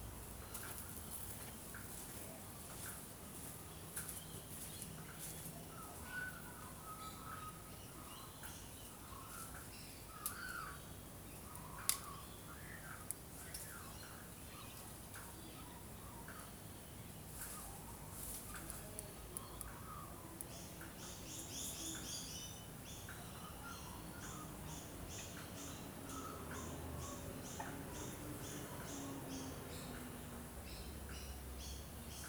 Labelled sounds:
Noisy Miner (Manorina melanocephala)
- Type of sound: call
- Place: Bronte, Waverley Council, New South Wales, Australia
- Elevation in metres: 50
- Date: 2019-02-25 08:06
- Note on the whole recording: Foraging in trees in the back yard e.g. eucalyptus, banksia serrata